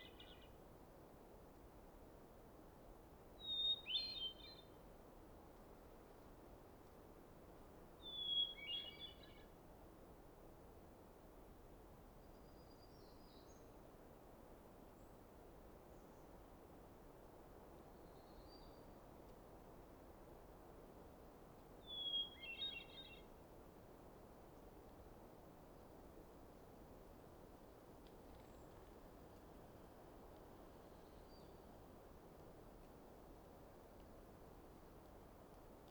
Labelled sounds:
Hermit Thrush (Catharus guttatus)
- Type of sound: song